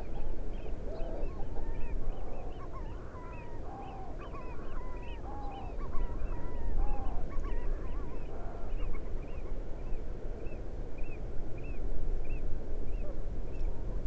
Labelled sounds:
Manx Shearwater (Puffinus puffinus)